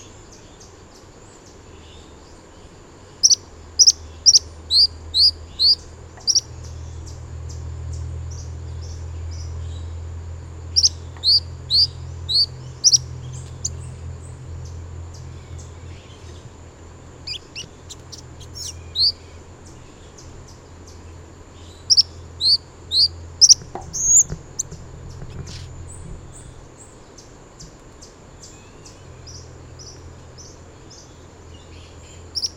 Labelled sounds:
Scaly-breasted Hummingbird (Phaeochroa cuvierii)
- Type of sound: song